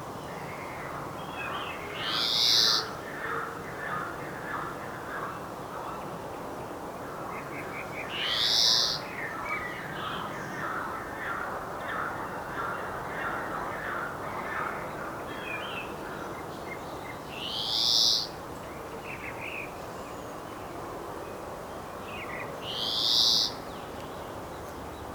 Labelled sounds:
European Greenfinch (Chloris chloris)